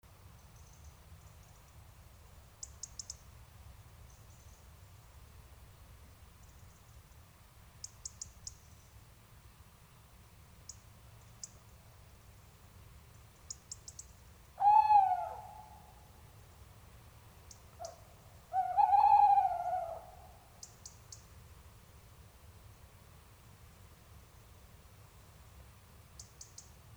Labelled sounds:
Tawny Owl (Strix aluco)
- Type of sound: song
- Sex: male
- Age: adult
- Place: Córdoba, Córdoba, Andalucía, Spain
- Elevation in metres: 550
- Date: 2019-11-01
- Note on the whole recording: Pareja territorial en un parque periurbano. En concreto habitan una zona poblada de altos pinos que crean un ambiente oscuro y umbrío